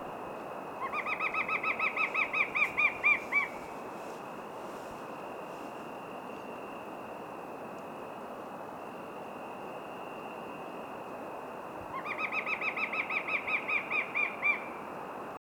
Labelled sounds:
Koepcke's Screech Owl (Megascops koepckeae)
- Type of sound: song